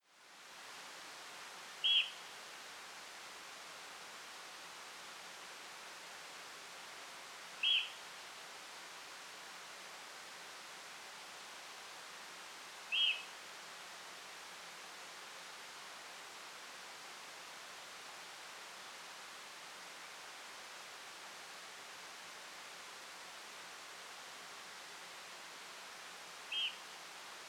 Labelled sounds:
Water Rail (Rallus aquaticus)
- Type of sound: flight call
- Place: Amersfoort, Amersfoort, Utrecht, Netherlands
- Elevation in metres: 30
- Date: 2019-07-23 04:54